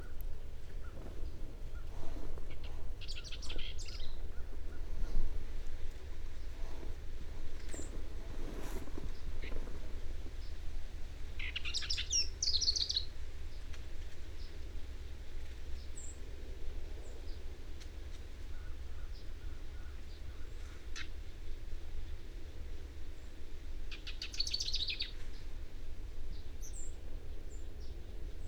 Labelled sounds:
House Wren (Troglodytes aedon)
- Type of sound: song
- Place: Oxford, Lafayette County, Mississippi, United States
- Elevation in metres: 90
- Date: 2014-11-21 07:30